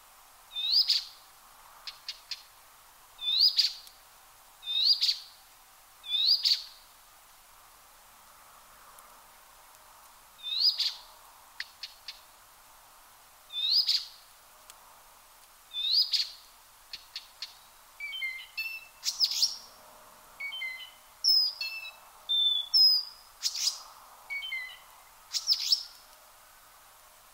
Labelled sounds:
Blyth's Reed Warbler (Acrocephalus dumetorum)